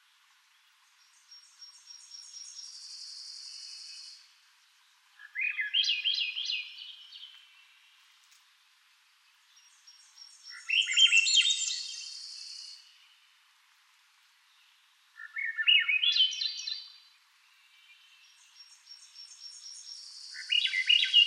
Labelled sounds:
Swainson's Thrush (Catharus ustulatus)
- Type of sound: song